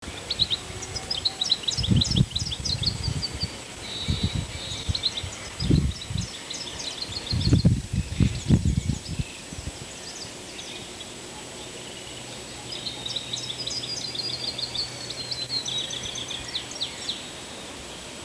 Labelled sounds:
European Goldfinch (Carduelis carduelis)
- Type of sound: song
- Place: near Arroio Santa Bárbara - Pelotas, Rio Grande do Sul, Brazil
- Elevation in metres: 0
- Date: 2006-11-09 08:28
- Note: Ocorrência ocasional da espécie em Pelotas. expansão geográfica? algum indivíduo fugido de cativeiro?